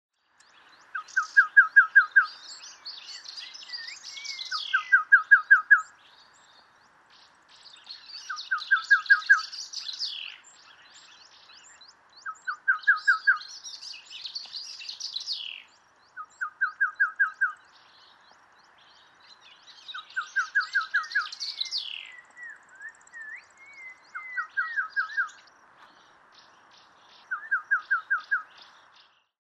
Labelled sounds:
Olive Bushshrike (Chlorophoneus olivaceus)
- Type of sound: song
- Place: Kurisa Moya, Tzaneen, Limpopo, South Africa
- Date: 2013-02-05 16:00